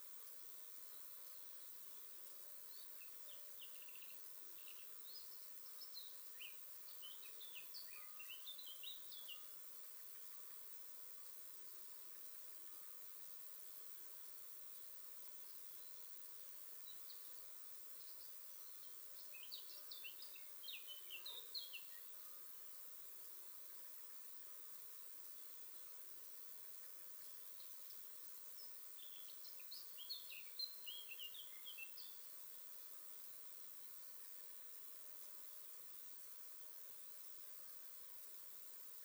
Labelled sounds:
Common Chiffchaff (Phylloscopus collybita)